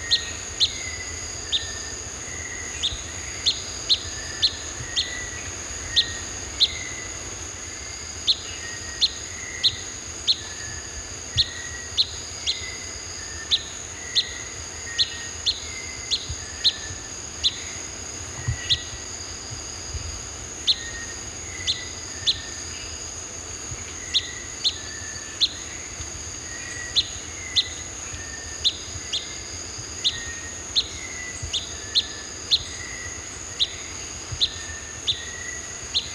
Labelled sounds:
White-throated Pewee (Contopus albogularis)
- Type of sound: call